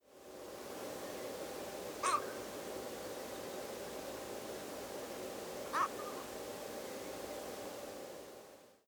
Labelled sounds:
Little Egret (Egretta garzetta)
- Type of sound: nocturnal flight call
- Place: Tarnos, Landes, Nouvelle-Aquitaine, France
- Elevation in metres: 40
- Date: 2020-04-27 05:23